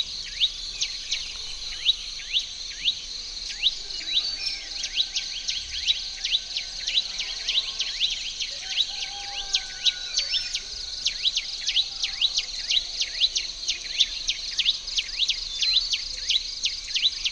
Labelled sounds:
Common Tailorbird (Orthotomus sutorius)
- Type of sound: song